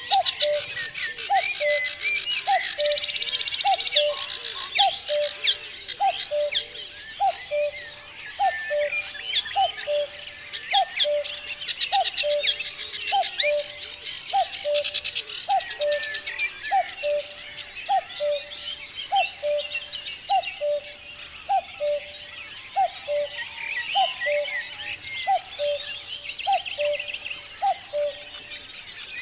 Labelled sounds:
Sedge Warbler (Acrocephalus schoenobaenus)